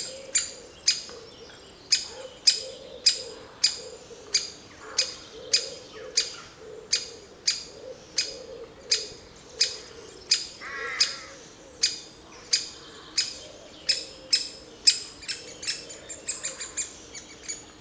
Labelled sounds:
Great Spotted Woodpecker (Dendrocopos major)